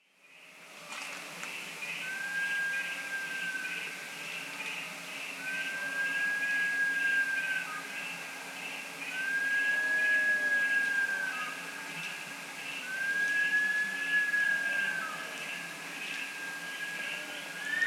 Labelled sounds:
Bush Stone-curlew (Burhinus grallarius)
- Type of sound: song
- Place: Old Mill Dam, Dryandra Woodland, Western Australia, Australia
- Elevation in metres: 320
- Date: 2017-07-31 18:30